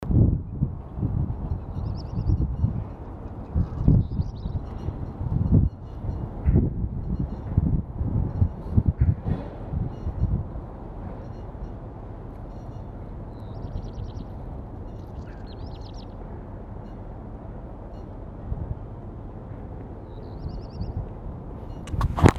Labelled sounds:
Black Redstart (Phoenicurus ochruros)
- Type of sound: song
- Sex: male
- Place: L'vivs'ka city council (near L'viv), L'vivs'ka oblast, Ukraine
- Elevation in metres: 300
- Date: 2020-04-11 16:30